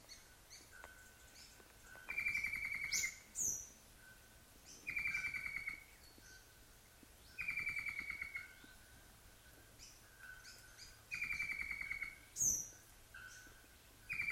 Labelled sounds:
Speckle-breasted Antpitta (Cryptopezus nattereri)
- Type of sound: call
- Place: Reserva Biologica Estadual Sassafras, near Dr. Pedrinho, Santa Catarina, Brazil
- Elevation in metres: 960
- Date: 2012-02-01 07:22